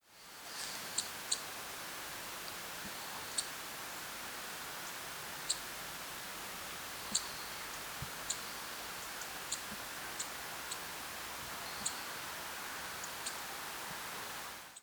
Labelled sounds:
Cetti's Warbler (Cettia cetti)
- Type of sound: call
- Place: Mata Nacional das Dunas de Vila Real de Santo António (near Vila Real de Santo António), Vila Real de Santo António, Faro, Portugal
- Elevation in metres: 0
- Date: 2020-01-05 09:23